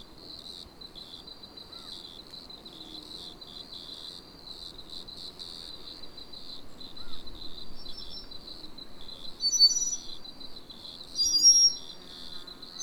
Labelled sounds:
Andean Solitaire (Myadestes ralloides)
- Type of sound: song